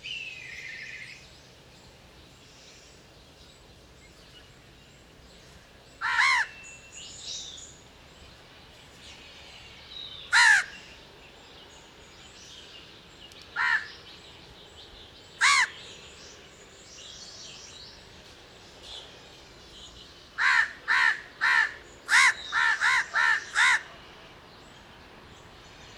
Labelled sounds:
House Crow (Corvus splendens)
- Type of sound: call